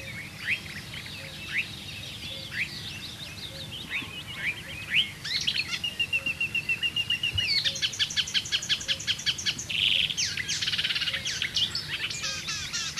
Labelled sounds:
Marsh Warbler (Acrocephalus palustris)
- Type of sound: song